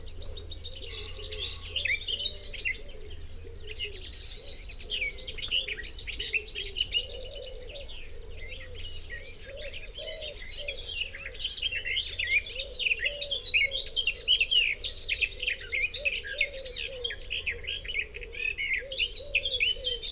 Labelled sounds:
Garden Warbler (Sylvia borin)
- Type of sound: song
- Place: Ryedale District (near West Lutton), North Yorkshire, England, United Kingdom
- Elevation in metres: 100
- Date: 2018-05-07 05:20
- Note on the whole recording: Garden warbler song soundscape ... not filtered ... open lavalier mics clipped to branch ... background noise